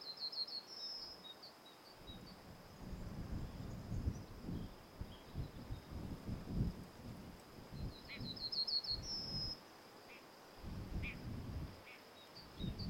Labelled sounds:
Yellowhammer (Emberiza citrinella)
- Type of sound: song